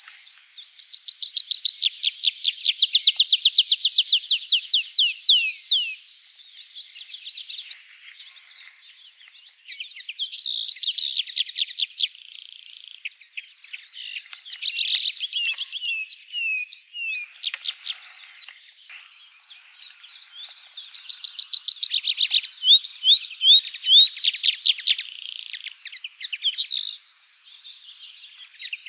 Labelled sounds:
Tree Pipit (Anthus trivialis)
- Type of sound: song
- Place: Mousseaux-sur-Seine, Yvelines, Île-de-France, France
- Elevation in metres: 40
- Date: 2017-04-02 09:00